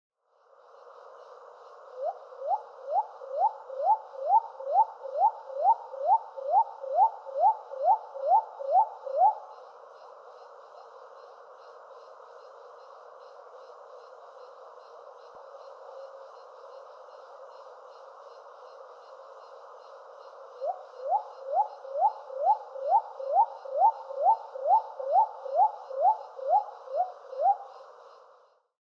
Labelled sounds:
Little Cuckoo-Dove (Macropygia ruficeps)